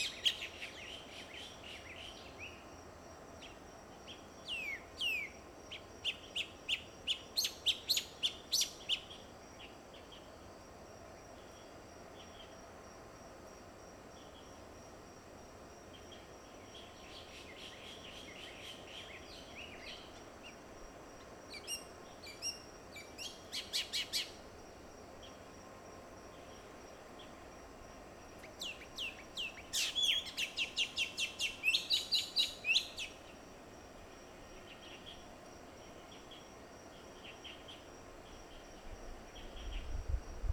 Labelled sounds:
Bronzed Drongo (Dicrurus aeneus)
- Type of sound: song